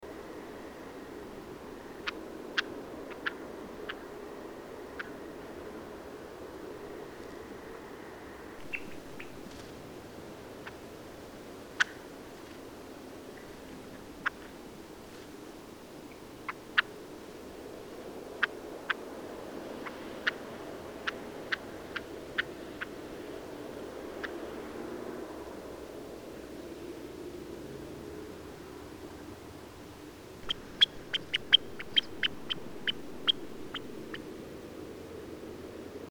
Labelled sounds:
European Nightjar (Caprimulgus europaeus)
- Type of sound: alarm call
- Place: Klevaberget, Mölltorp, Västergötland, Sweden
- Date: 2010-07-12 23:11
- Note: Alarm call from female and at the end male